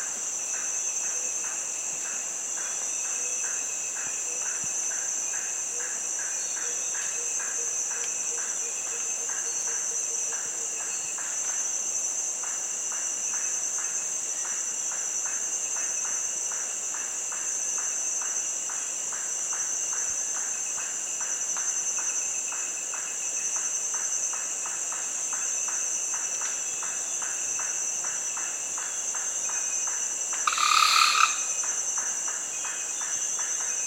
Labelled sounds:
Rufous-sided Broadbill (Smithornis rufolateralis)
- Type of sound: display flight